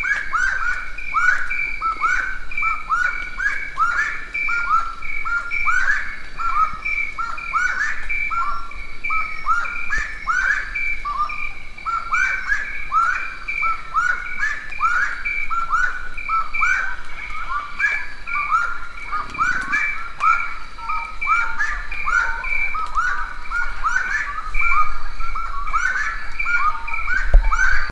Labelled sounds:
Slaty-breasted Wood Rail (Aramides saracura)
- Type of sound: chorus